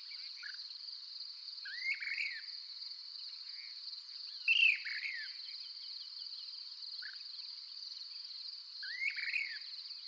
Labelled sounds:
Brown-crested Flycatcher (Myiarchus tyrannulus)
- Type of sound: dawn song